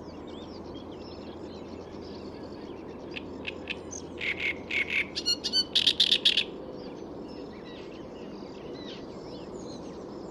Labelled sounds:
Great Reed Warbler (Acrocephalus arundinaceus)
- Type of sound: song